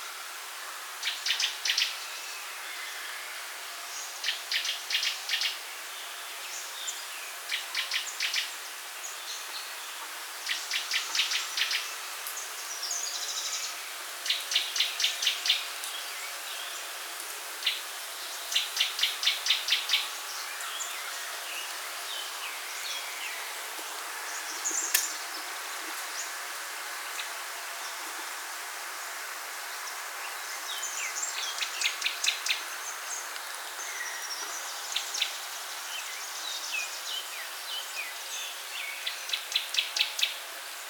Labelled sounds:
Grey-backed Camaroptera (Camaroptera brevicaudata)
- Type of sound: song
- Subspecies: aschani
- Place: Near Kabete Springs, Lower Kabete, Nairobi County, Kenya
- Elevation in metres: 1800
- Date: 2024-03-04 11:50
- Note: Bird singing while moving mid-canopy in well-wooded garden near remnant forest. Changed song mid-recording at 0:14 for no apparent reason. Recording amplified, noise below 300 kHz removed, and high pass filter applied using Audacity